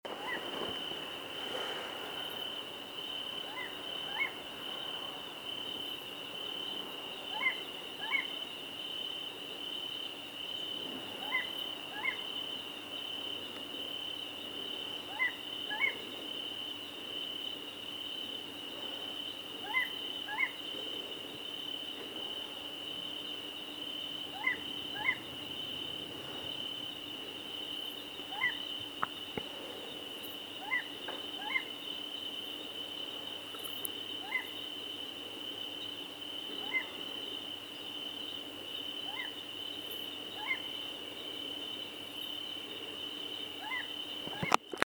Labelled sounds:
Tawny Owl (Strix aluco)
- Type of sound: call
- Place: Soutelo de Aguiar, Vila Pouca de Aguiar Municipality, Vila Real, Portugal
- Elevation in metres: 850
- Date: 2016-08-25 02:30